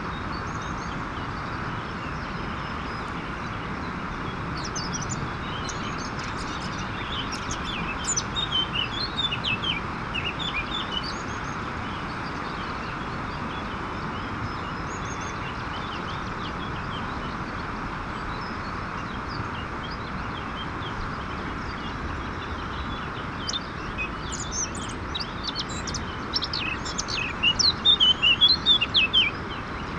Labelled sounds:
Eurasian Blackcap (Sylvia atricapilla)
- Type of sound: song